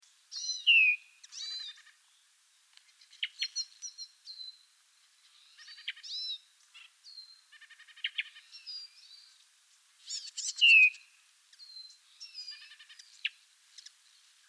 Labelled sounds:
Hermit Thrush (Catharus guttatus)
- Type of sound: alarm call, call
- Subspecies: auduboni
- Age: adult
- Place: Rucker Canyon, Chiricahua Mountains, United States
- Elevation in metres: 1800
- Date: 2020-06-03 09:50
- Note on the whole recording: burry alarms and chups and whines in response to pygmy-owl whistles